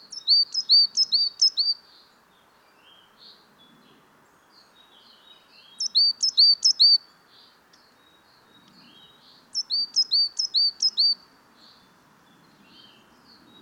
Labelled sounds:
Coal Tit (Periparus ater)
- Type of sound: song